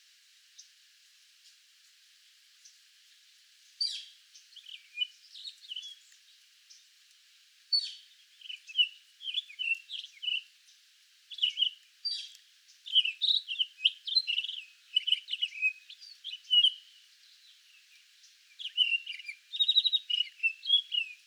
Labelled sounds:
Townsend's Solitaire (Myadestes townsendi)
- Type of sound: song